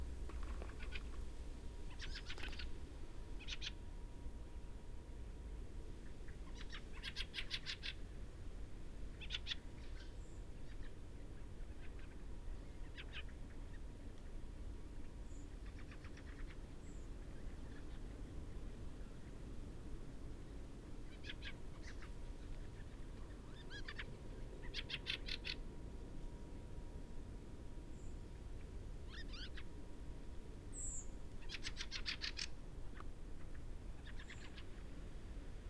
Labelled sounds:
Fieldfare (Turdus pilaris)
- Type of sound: call, flight call
- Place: Ryedale District (near Helperthorpe), North Yorkshire, England, United Kingdom
- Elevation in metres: 80
- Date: 2018-12-26 09:54